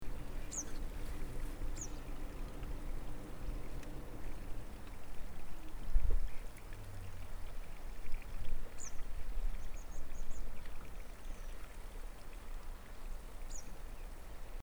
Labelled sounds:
Eastern Yellow Wagtail (Motacilla tschutschensis)
- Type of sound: call
- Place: Scousburgh, Shetland Islands, Scotland, United Kingdom
- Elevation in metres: 30
- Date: 2021-09-29 17:30
- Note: Series of four calls from migrant on ground